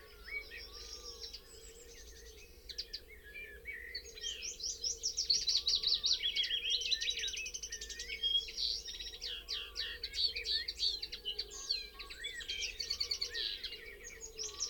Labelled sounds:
Willow Warbler (Phylloscopus trochilus)
- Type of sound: song